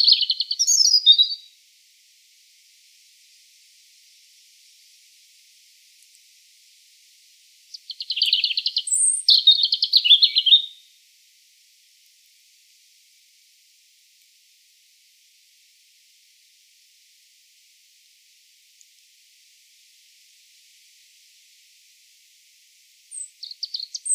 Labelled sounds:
European Robin (Erithacus rubecula)
- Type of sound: song